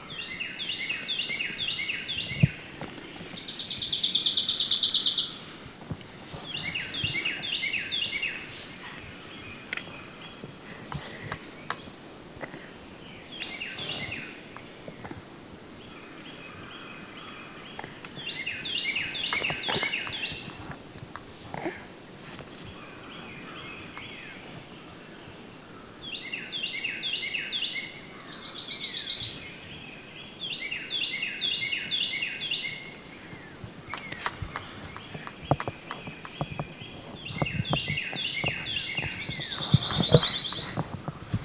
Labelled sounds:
Pine Warbler (Setophaga pinus)
- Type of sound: song